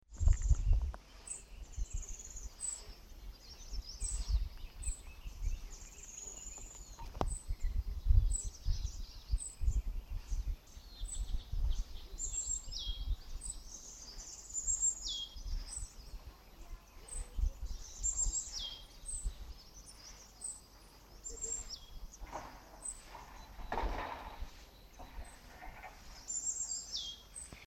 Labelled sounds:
Ferruginous Flycatcher (Muscicapa ferruginea)
- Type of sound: call, song
- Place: Yuksom, West Sikkim, Sikkim, India
- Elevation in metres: 1600
- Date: 2016-04-12 09:41